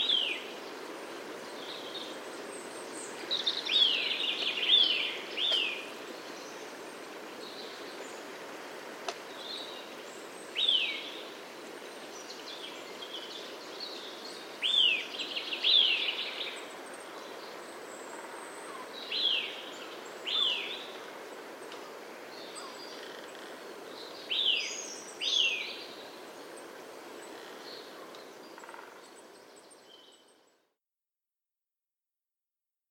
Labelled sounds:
Eurasian Nuthatch (Sitta europaea)
- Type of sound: call